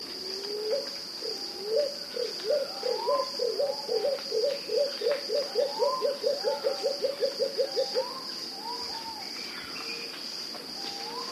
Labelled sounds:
Black Cuckoo-Dove (Turacoena modesta)
- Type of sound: Song
- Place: Namulutu River, Lore, Lautem, East Timor
- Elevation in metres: 14
- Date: 2005-05-11 07:30